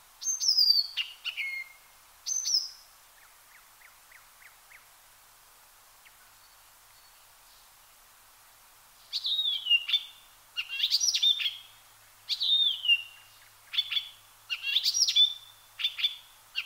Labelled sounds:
Blyth's Reed Warbler (Acrocephalus dumetorum)